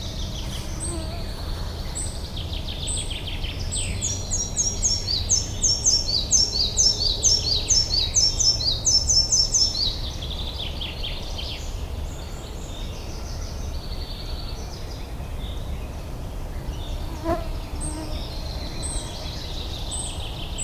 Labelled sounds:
Red-breasted Flycatcher (Ficedula parva)
- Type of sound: song